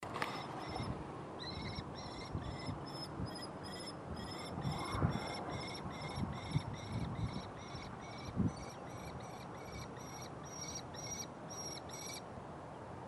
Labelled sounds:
Rock Kestrel (Falco rupicolus)
- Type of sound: call
- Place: Grahamstown, Western District, Eastern Cape, South Africa
- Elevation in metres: 700
- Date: 2017-01-14 09:30
- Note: Three birds seen calling from high powerline poles on a hillside in the early morning in summer